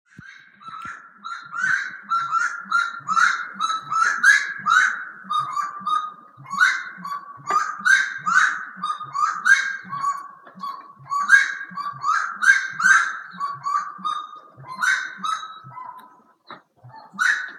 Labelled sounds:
Slaty-breasted Wood Rail (Aramides saracura)
- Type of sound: duet
- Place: Tapiraí, São Paulo, Brazil
- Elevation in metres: 750
- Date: 2023-11-10 06:00